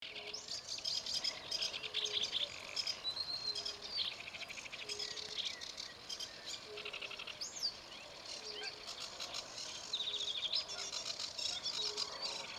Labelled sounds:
Sedge Warbler (Acrocephalus schoenobaenus)
- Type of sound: song
- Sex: male
- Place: Toky, Pidvolochys'kyi district, Ternopil's'ka oblast, Ukraine
- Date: 2019-05-12 20:13